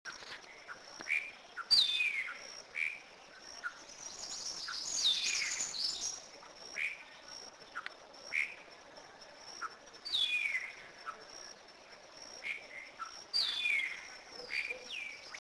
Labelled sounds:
Banded Wren (Thryophilus pleurostictus)
- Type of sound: call
- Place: Escuela Español Mariposa, La Concha, Masaya, Nicaragua
- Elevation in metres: 490
- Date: 2009-07-08 7:00